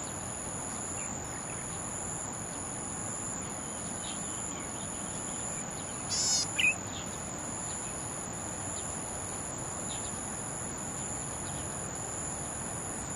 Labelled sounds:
Golden-headed Cisticola (Cisticola exilis)
- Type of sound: song